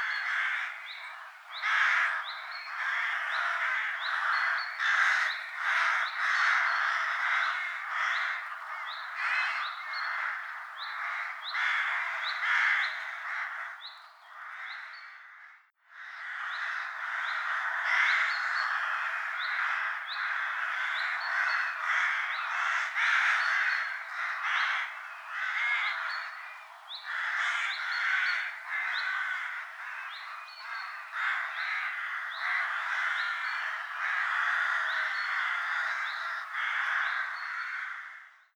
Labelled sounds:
Rook (Corvus frugilegus)
- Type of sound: call